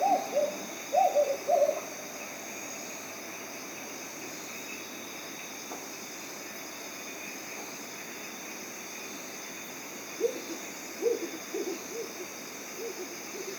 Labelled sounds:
African Wood Owl (Strix woodfordii)